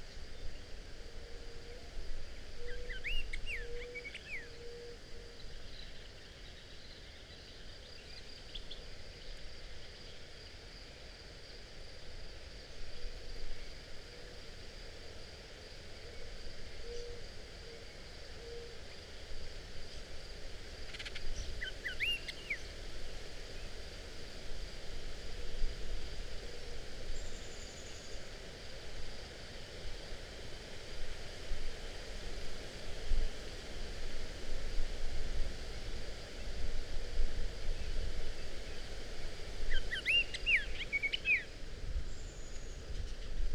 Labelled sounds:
Baltimore Oriole (Icterus galbula)